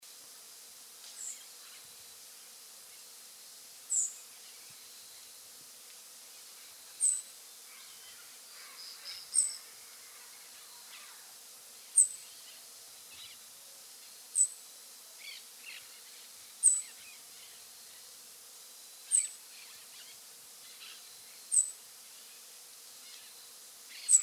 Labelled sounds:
Blue Dacnis (Dacnis cayana)
- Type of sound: call
- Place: Rio Sucuriú, Três Lagoas, Mato Grosso do Sul, Brazil
- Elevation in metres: 290
- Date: 2019-07-22 6:42
- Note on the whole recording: DCB 762-15